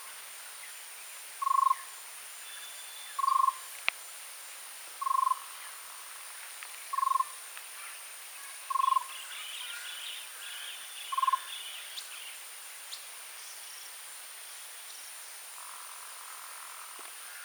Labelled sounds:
Red-rumped Tinkerbird (Pogoniulus atroflavus)
- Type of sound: song